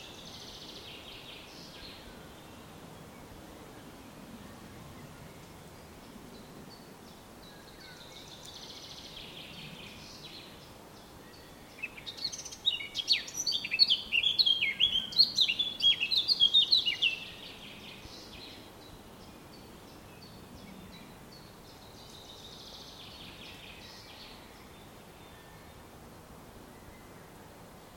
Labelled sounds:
Eurasian Blackcap (Sylvia atricapilla)